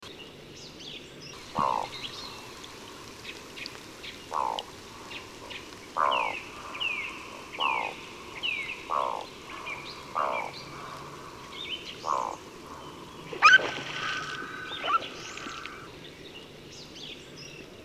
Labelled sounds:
Black-throated Loon (Gavia arctica)
- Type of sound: call
- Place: Stora Valsjön, Unden, Västergötland, Sweden
- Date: 2010-04-27 20:55